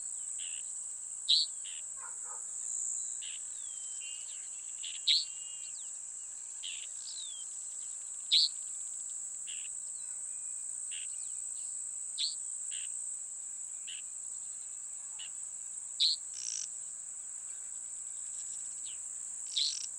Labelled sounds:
Eastern Meadowlark (Sturnella magna)
- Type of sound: call
- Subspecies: auropectoralis
- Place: Parque Estatal Sierra Morelos, Toluca de Lerdo, Toluca, Estado de México, Mexico
- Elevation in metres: 2700
- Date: 2022-07-12 10:06